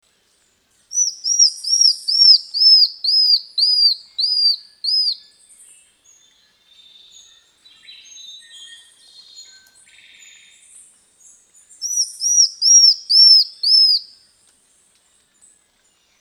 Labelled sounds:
Tawny-throated Leaftosser (Sclerurus mexicanus)
- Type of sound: song
- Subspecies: mexicanus
- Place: Oaxaca-Tuxtepec Highway, above Valle Nacional, Oaxaca, Mexico
- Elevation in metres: 1250
- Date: 2015-03-24 07:30